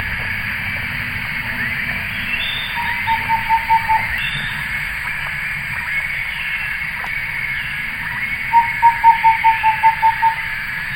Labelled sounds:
Fluffy-backed Tit-Babbler (Macronus ptilosus)
- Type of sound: call, song
- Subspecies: trichorrhos
- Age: adult
- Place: Way Kambas NP, Lampung, Sumatra, Indonesia
- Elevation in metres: 30
- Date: 2016-04-12 09:00
- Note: Filtered for insect noise